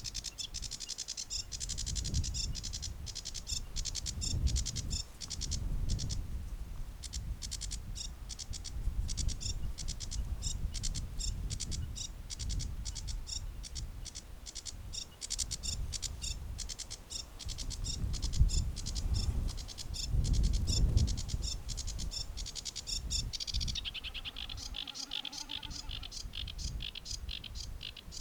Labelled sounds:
Sedge Warbler (Acrocephalus schoenobaenus)
- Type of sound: song